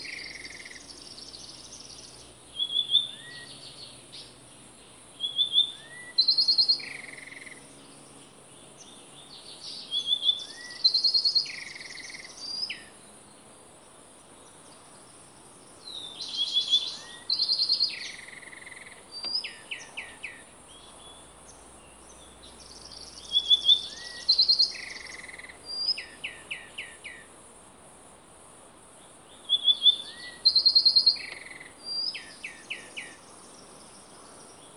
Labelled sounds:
Mountain Yellow Warbler (Iduna similis)
- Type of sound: song